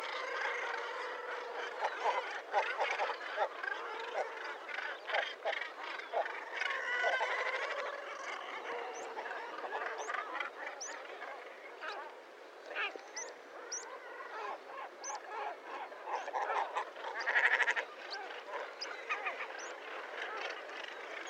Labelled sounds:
Great Cormorant (Phalacrocorax carbo)
- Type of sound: call
- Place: Great Saltee Island, Wexford, County Wexford, Ireland
- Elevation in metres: 20
- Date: 2022-07-10 11:00